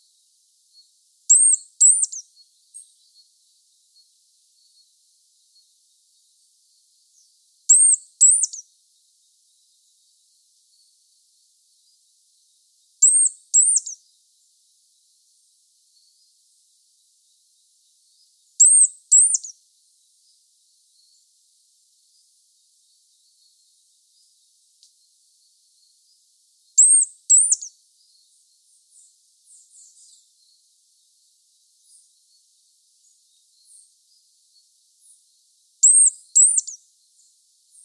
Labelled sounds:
Tawny-rumped Tyrannulet (Phyllomyias uropygialis)
- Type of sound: song
- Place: Reserva Bosque Hanne, Utuana, Loja, Ecuador
- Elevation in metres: 1400
- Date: 2015-01-14 14:30